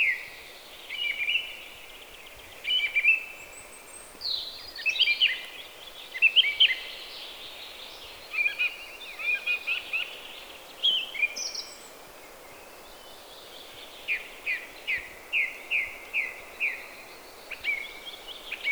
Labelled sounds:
Song Thrush (Turdus philomelos)
- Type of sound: song